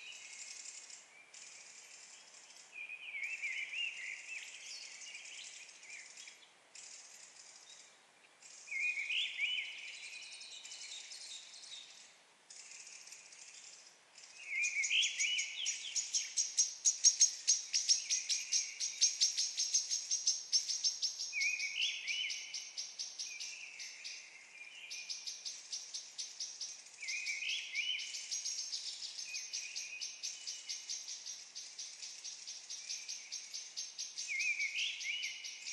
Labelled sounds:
Mistle Thrush (Turdus viscivorus)